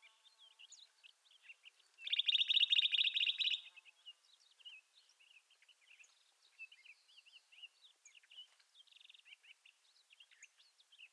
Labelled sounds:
Juniper Titmouse (Baeolophus ridgwayi)